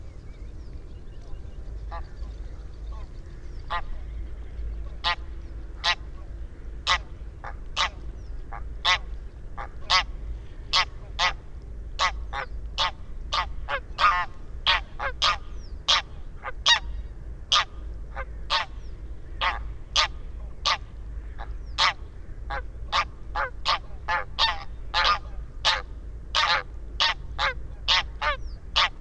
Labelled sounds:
Greylag Goose (Anser anser)
- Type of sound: flight call
- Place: Ireland (near Cahore Point), Wexford, County Wexford, Ireland
- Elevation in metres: 10
- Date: 2021-04-27 17:00